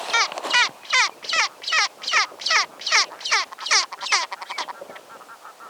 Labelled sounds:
Great Skua (Stercorarius skua)
- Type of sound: alarm call, call, flight call, song
- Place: Eastern Region, Iceland
- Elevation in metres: 10
- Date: 2018-08-03 07:00